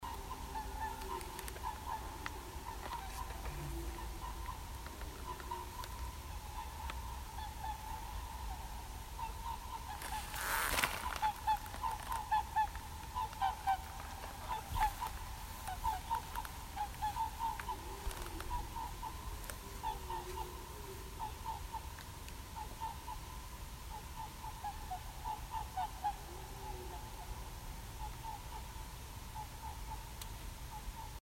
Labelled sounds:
Whooper Swan (Cygnus cygnus)
- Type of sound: flight call
- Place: Kemeri National Park, Džūkstes pagasts, Tukums Municipality, Latvia
- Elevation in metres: 10
- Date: 2019-08-31 21:30